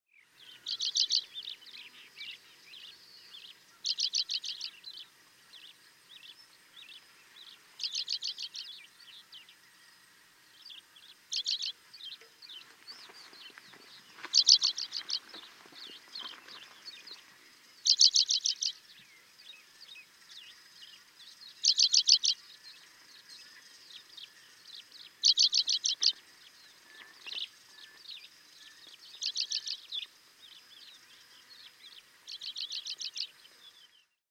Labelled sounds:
African Pipit (Anthus cinnamomeus)
- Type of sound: song
- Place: South of Swellendam, Western Cape, South Africa
- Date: 2017-09-27 09:30